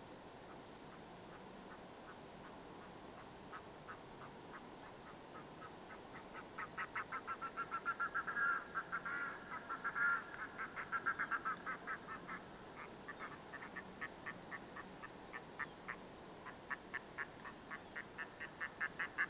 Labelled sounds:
Red-throated Loon (Gavia stellata)